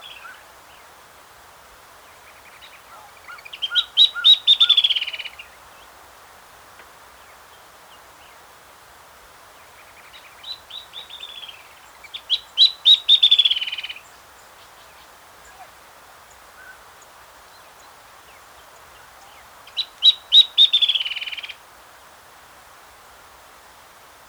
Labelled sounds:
Line-cheeked Spinetail (Cranioleuca antisiensis)
- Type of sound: song